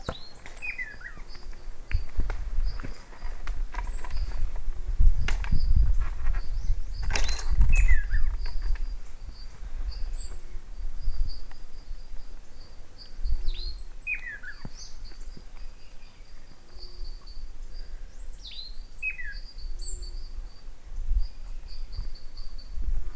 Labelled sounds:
Grey-breasted Wood Wren (Henicorhina leucophrys)
- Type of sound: song
- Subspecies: hilaris
- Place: Loja, Ecuador
- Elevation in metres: 2000
- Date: 2014-02-10 10:00